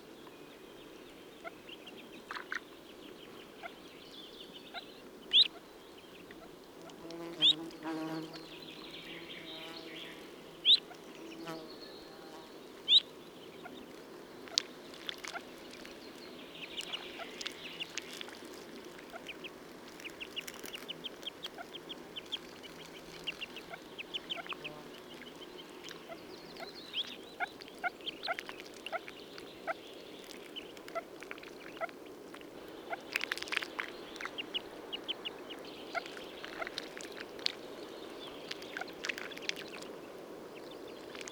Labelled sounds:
Eurasian Teal (Anas crecca)
- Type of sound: call
- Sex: female
- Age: juvenile
- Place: Tivedens National Park, Västergötland, Sweden
- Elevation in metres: 170
- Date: 2014-06-15 11:48
- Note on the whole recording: Female with 6 juvenil. The short whistling call is juvenile and the "Butt" call is female